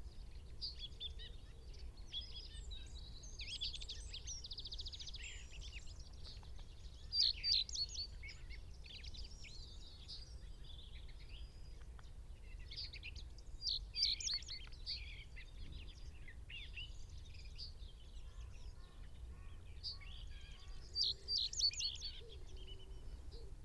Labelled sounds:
Common Reed Bunting (Emberiza schoeniclus)
- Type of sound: song